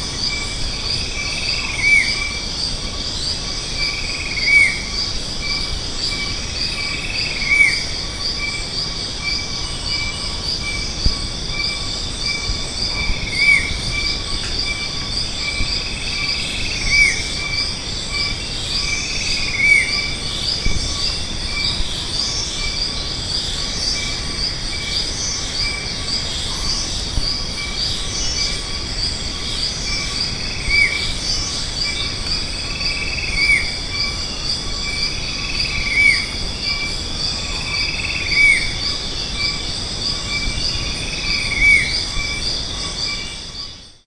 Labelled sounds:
Spot-winged Antshrike (Pygiptila stellaris)
- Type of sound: song